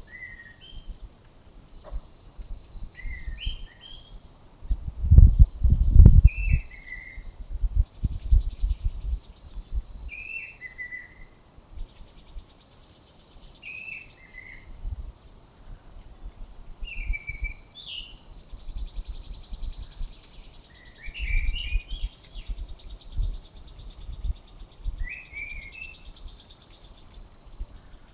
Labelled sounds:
Grey-winged Blackbird (Turdus boulboul)
- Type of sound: song